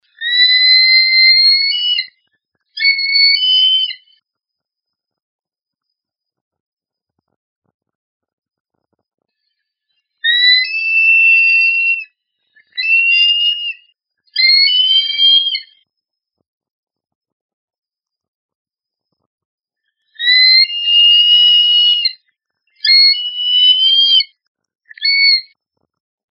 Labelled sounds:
Chaco Eagle (Buteogallus coronatus)
- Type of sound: call
- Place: Patrocínio, Minas Gerais State, Brazil
- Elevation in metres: 1010
- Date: 2009-01-16 09:00